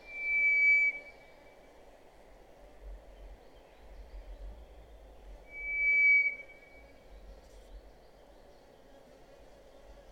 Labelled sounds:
White's Thrush (Zoothera aurea)
- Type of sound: song